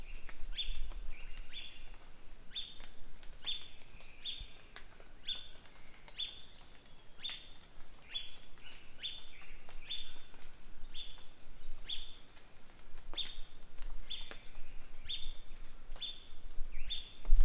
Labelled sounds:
Olivaceous Woodcreeper (Sittasomus griseicapillus)
- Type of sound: call
- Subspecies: sylviellus
- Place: PETP Jacarandá, Teresópolis, State of Rio de Janeiro, Brazil
- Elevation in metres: 1100
- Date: 2016-10-30 11:00